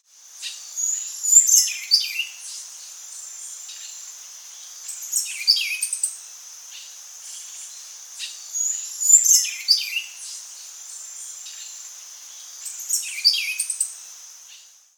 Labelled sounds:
Buff-throated Saltator (Saltator maximus)
- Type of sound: song
- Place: Talari Mountain Lodge, Costa Rica
- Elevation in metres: 850
- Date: 2019-07-26 09:00